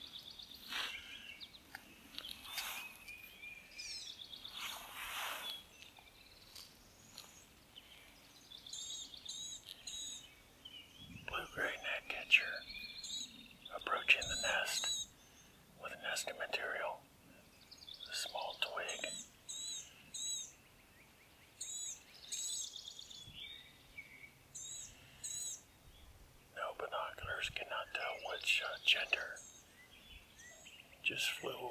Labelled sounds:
Blue-grey Gnatcatcher (Polioptila caerulea)
- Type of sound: call
- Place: Miami Township (near Cleves), Hamilton County, Ohio, United States
- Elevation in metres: 240
- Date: 2021-04-26 09:18